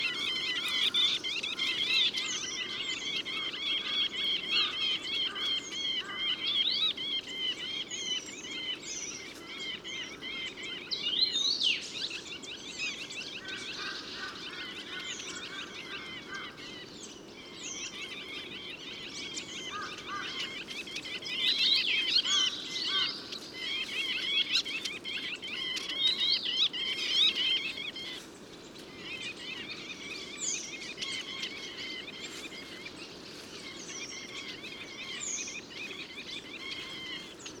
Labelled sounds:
Taiwan Yuhina (Yuhina brunneiceps)
- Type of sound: call
- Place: Zhongzhiguan Trail, Taiwan
- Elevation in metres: 2300
- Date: 2021-02-24 16:00